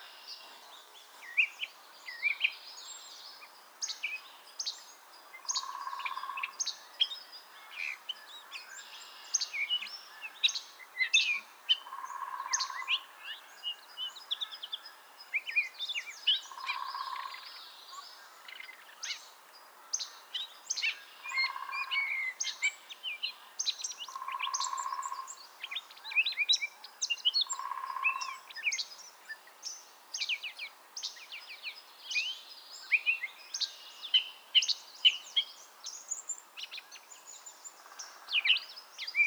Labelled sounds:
Grey Catbird (Dumetella carolinensis)
- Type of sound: song